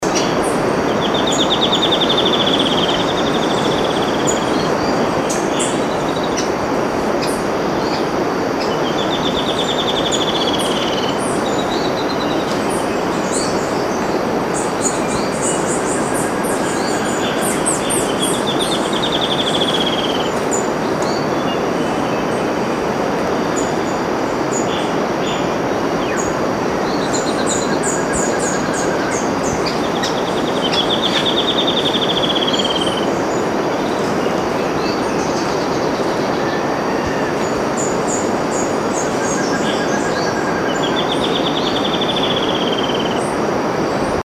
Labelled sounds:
Yellow-breasted Antwren (Herpsilochmus axillaris)
- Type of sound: song
- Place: Peru Cock-of-the-Rock Lodge, San Pedro, Pilcopata Road, Dpto. Cusco, Peru
- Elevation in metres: 1480
- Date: 2008-11-14 08:00